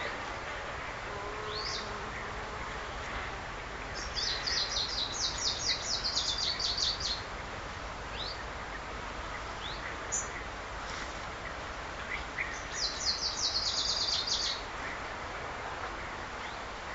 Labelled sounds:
Greenish Warbler (Phylloscopus trochiloides)
- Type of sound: song